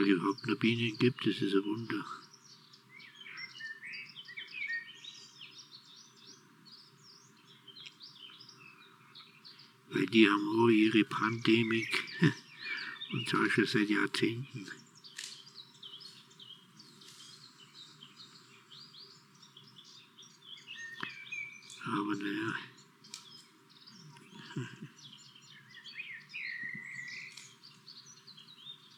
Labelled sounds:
Eurasian Blackcap (Sylvia atricapilla)
- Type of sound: song